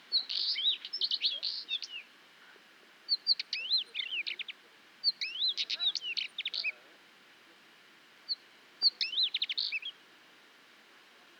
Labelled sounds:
Northern Wheatear (Oenanthe oenanthe)
- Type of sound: imitation, song
- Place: Le Reposoir, Haute-Savoie, Auvergne-Rhône-Alpes, France
- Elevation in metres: 2100
- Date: 2020-06-08 7:00